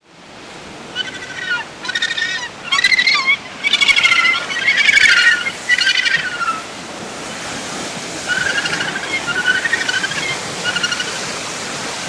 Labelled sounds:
Australasian Gannet (Morus serrator)
- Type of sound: call
- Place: Muriwai, Auckland, Auckland, New Zealand
- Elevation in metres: 10
- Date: 2012-10-30 10:00